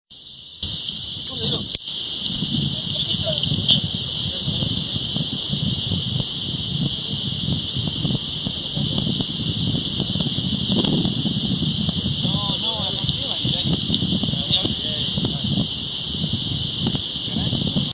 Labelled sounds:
Andean Swift (Aeronautes andecolus)
- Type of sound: song
- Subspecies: andecolus
- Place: El Infiernillo, Tafí del Valle, Tucumán, Argentina
- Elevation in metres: 3000
- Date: 2005-03-25